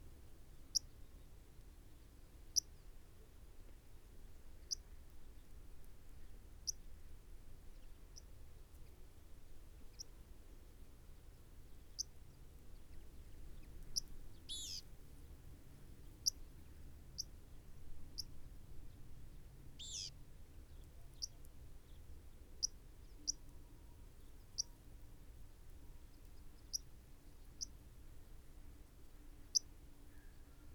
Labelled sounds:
Corn Bunting (Emberiza calandra)
- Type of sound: call
- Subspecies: calandra
- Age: adult
- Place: Ryedale District (near West Lutton), North Yorkshire, England, United Kingdom
- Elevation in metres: 110
- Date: 2021-07-25 07:51